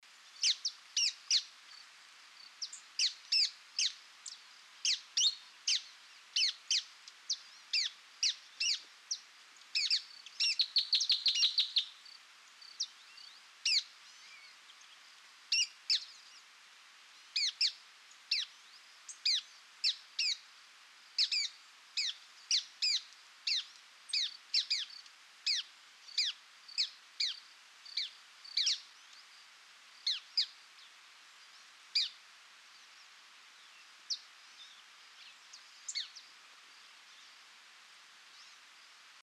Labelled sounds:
Chaco Earthcreeper (Tarphonomus certhioides)
- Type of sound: call, song
- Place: 3km southeast of Palomitas, Salta, Argentina
- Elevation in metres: 900
- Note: Location approx. Seen near Palomitas Date approx